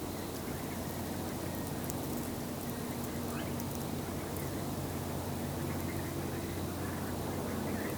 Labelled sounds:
Spotted Crake (Porzana porzana)
- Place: Arrondissement de la Rochelle (near Aytré), Charente-Maritime, Nouvelle-Aquitaine, France
- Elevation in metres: 0
- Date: 2023-06-08 04:30